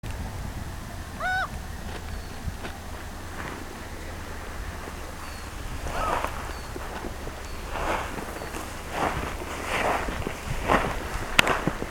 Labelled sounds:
Common Gull (Larus canus)
- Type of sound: flight call
- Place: Indigirskiy Natsional'nyy Nasleg, Momskiy Natsional'nyy Ulus, Respublika Sakha (Yakutiya), Russian Federation
- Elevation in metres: 190
- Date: 2018-07-14 13:30